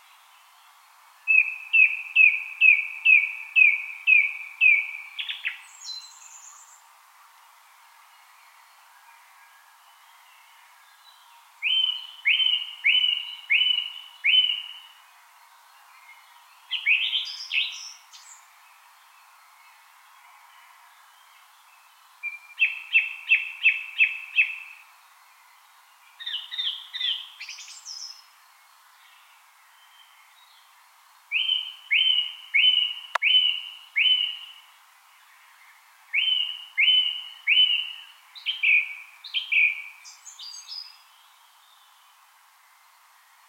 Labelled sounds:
Song Thrush (Turdus philomelos)
- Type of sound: song